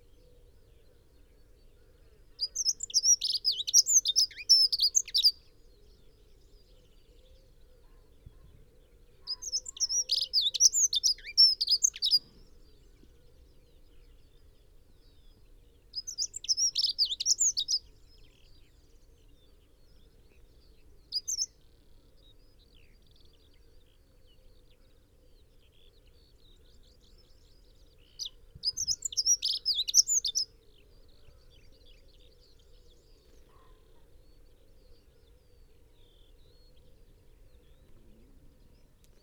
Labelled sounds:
Dunnock (Prunella modularis)
- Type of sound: song